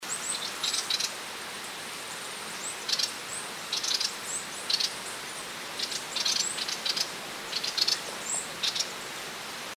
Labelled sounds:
Sepia-brown Wren (Cinnycerthia olivascens)
- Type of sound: call
- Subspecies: olivascens
- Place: Camino a las Torres - La Ruidosa, Colombia
- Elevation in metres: 2200
- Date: 2021-01-18 08:30